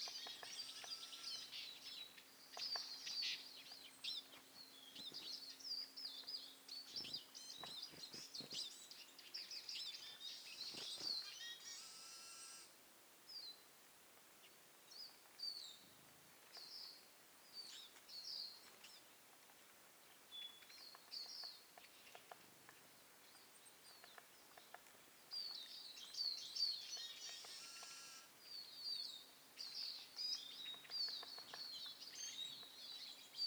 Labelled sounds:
Eurasian Siskin (Spinus spinus)